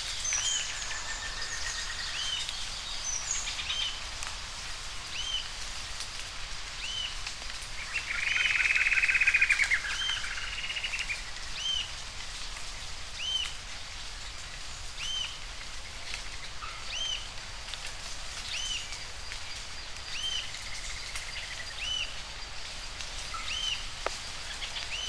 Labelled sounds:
Black-capped Antwren (Herpsilochmus atricapillus)
- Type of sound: song